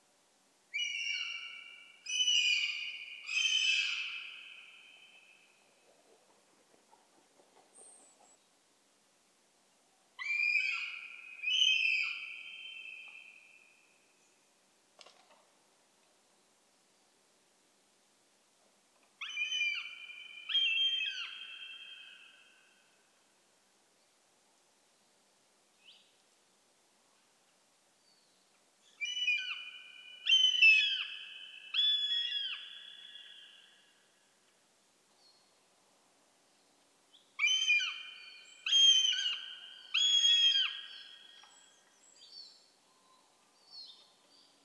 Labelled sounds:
Northern Goshawk (Accipiter gentilis)
- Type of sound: begging call
- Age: juvenile
- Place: Bäcksjön, Umeå, Västerbottens län, Sweden
- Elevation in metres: 70
- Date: 2018-08-08 04:30
- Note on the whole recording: Time intervals between calls shortened